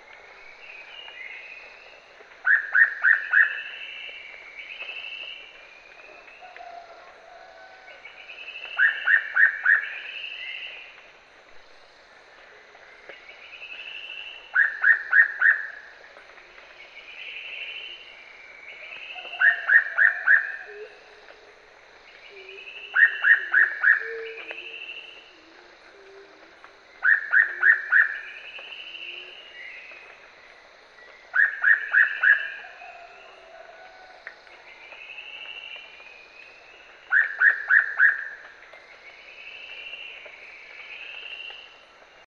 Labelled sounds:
Azure-breasted Pitta (Pitta steerii)
- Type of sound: song